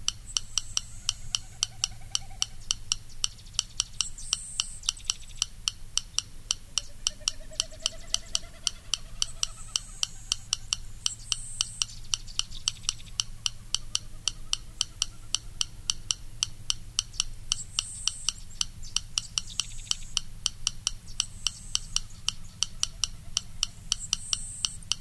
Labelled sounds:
Yellow Rail (Coturnicops noveboracensis)
- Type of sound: song